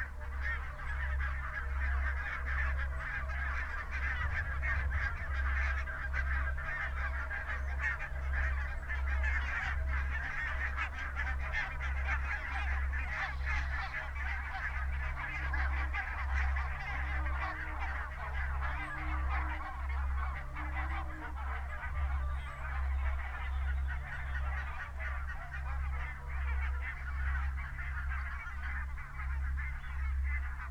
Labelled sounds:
Barnacle Goose (Branta leucopsis)